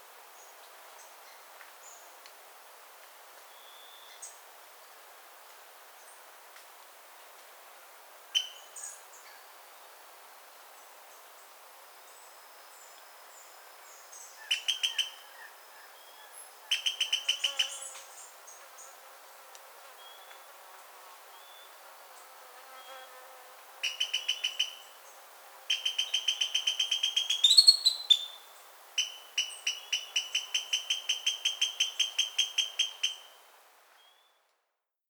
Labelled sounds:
Scale-crested Pygmy Tyrant (Lophotriccus pileatus)
- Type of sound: call